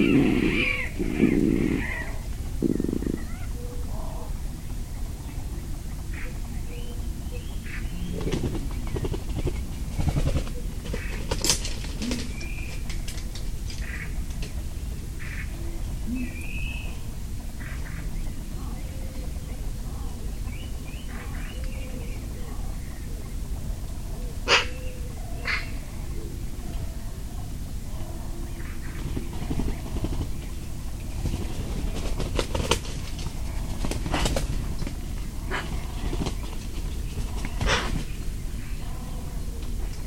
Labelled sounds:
Water Rail (Rallus aquaticus)
- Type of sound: call